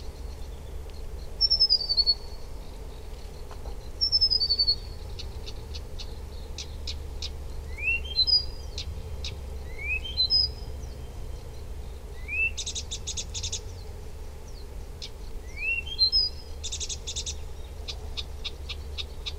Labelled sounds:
Blyth's Reed Warbler (Acrocephalus dumetorum)